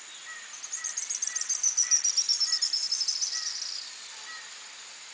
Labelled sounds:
Araucaria Tit-Spinetail (Leptasthenura setaria)
- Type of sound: song
- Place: Doutor Pedrinho, Santa Catarina, Brazil
- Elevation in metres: 550
- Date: 2013-02-24 14:28